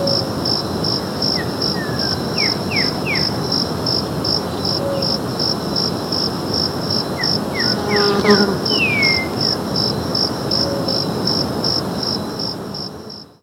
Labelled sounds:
Blue-grey Saltator (Saltator coerulescens)
- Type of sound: song